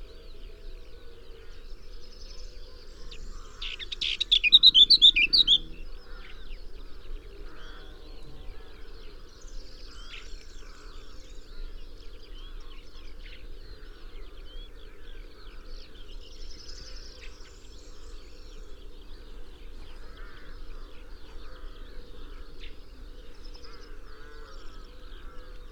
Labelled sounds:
Lesser Whitethroat (Curruca curruca)
- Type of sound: song